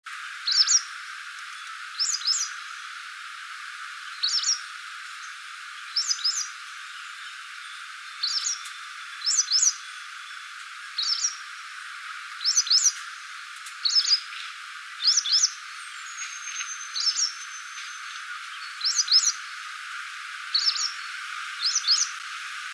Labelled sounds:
White Wagtail (Motacilla alba)
- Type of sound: call
- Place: Lampang, Mueang Lampang District, Lampang, Thailand
- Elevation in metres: 240
- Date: 2017-09-26 15:00